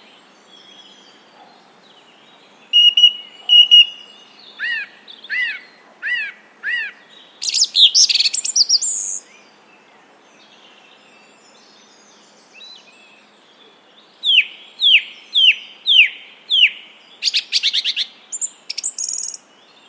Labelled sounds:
Song Thrush (Turdus philomelos)
- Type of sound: song